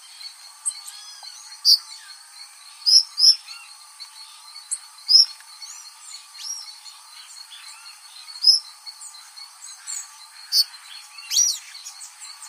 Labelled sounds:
Violaceous Euphonia (Euphonia violacea)
- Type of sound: call